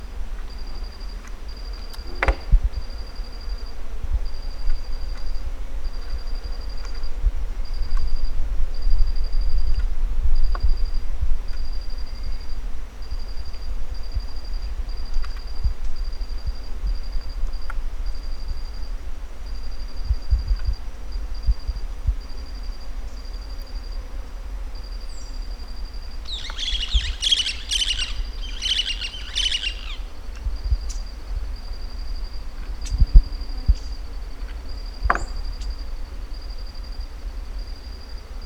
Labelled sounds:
Robust Woodpecker (Campephilus robustus)
- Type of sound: drumming
- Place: Antônio Dias, Minas Gerais, Brazil
- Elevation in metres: 400
- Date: 2016-07-30 10:00